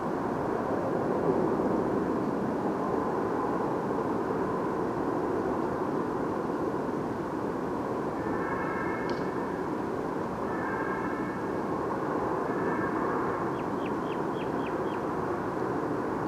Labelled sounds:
Common Nightingale (Luscinia megarhynchos)